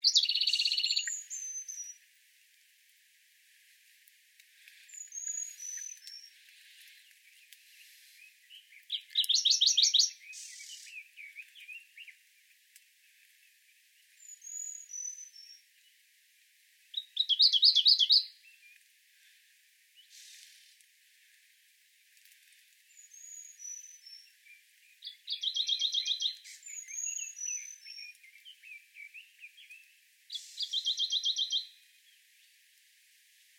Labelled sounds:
Grey-crowned Warbler (Phylloscopus tephrocephalus)
- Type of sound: song
- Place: Bamianshan NR, Chenzhou Shi, Hunan Sheng, China
- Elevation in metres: 1500
- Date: 2015-06-16 16:30